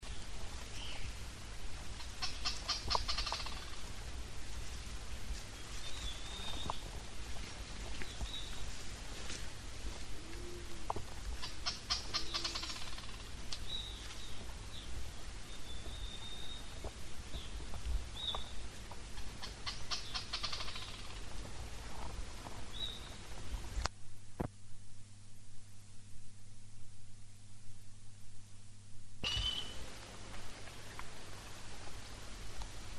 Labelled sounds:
Rufous-necked Foliage-gleaner (Syndactyla ruficollis)
- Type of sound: song
- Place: Tumbes National Reserve, Peru